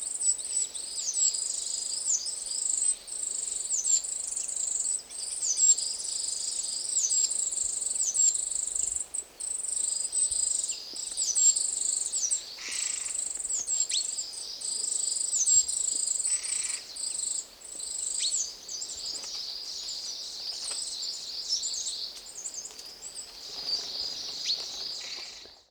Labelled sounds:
Coal Tit (Periparus ater)